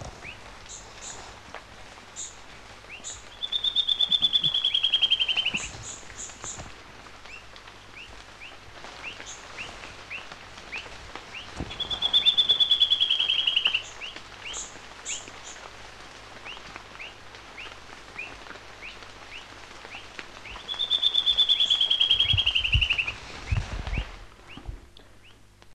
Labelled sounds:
Rufous-backed Antvireo (Dysithamnus xanthopterus)
- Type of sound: song